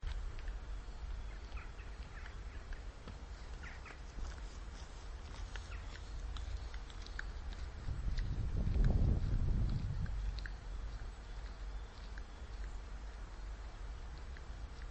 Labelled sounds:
Western Jackdaw (Coloeus monedula)
- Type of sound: call, flight call
- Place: Gmina Kęty (near Kęty), Powiat oświęcimski, Małopolskie, Poland
- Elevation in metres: 280
- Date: 2022-03-08 11:20